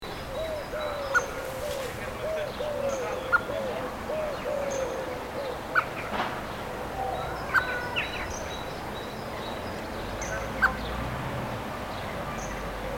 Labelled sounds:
Common Blackbird (Turdus merula)
- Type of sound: alarm call
- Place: Katwijk, Zuid-Holland, Netherlands
- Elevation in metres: 0
- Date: 2009-03-21